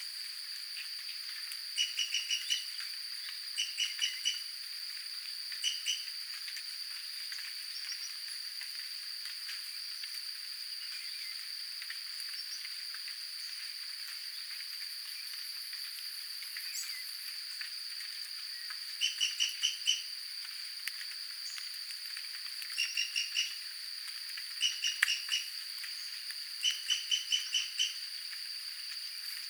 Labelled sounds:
Scale-crested Pygmy Tyrant (Lophotriccus pileatus)